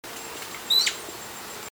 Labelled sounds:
Ochre-cheeked Spinetail (Synallaxis scutata)
- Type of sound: call
- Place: Lençois, Bahia. Road to Remanso, Brazil
- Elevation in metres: 480
- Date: 2001-11-22 06:22